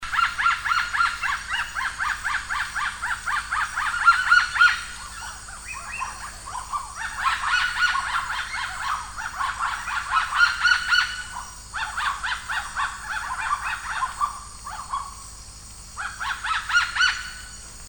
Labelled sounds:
Bushy-crested Hornbill (Anorrhinus galeritus)
- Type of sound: call
- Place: Kinabatangan Jungle Camp, Lower Kinabatangan River, Sabah, Borneo, Malaysia
- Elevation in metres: 15
- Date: 2009-03-05 05:50
- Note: A family party of four birds waking up from their roost tree, at the egde of the camp. Calls from more than one individual. See also XC33067 and XC33068